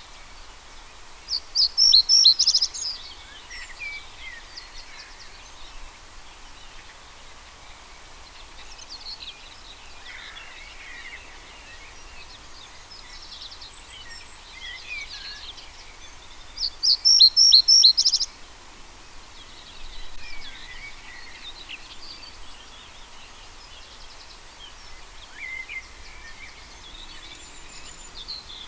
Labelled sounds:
Common Reed Bunting (Emberiza schoeniclus)
- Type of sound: song